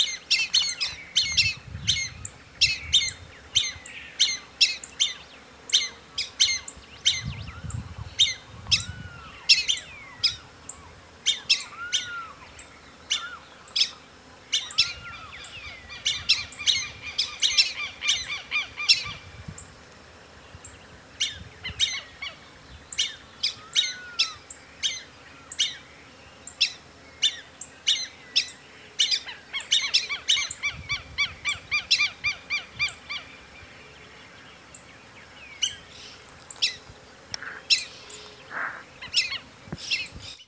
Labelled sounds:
Black-bellied Whistling Duck (Dendrocygna autumnalis)
- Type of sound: call
- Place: Blumental, Teniente Primero Manuel Irala Fernández, Presidente Hayes, Paraguay
- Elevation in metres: 110
- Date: 2014-09-17 07:00
- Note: four birds perched atop a tree